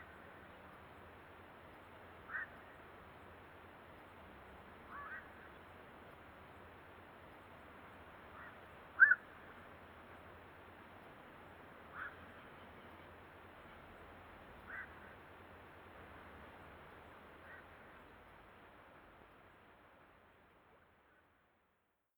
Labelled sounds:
Black-crowned Night Heron (Nycticorax nycticorax)
- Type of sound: flight call